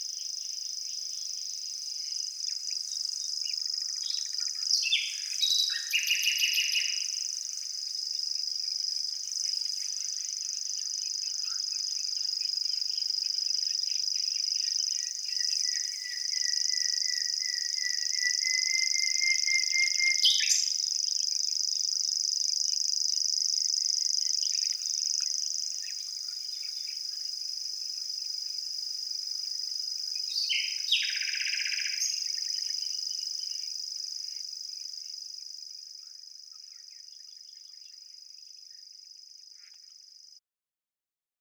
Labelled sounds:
Common Grasshopper Warbler (Locustella naevia)
- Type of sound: song